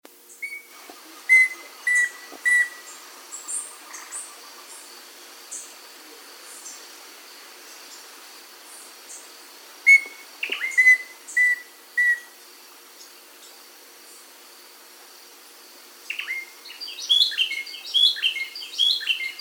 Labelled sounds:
Black-faced Antthrush (Formicarius analis)
- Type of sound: song
- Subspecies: hoffmanni
- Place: Wilson Garden Research Station, Puntarenas Prov., Costa Rica
- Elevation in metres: 1150
- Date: 2001-03-25 09:00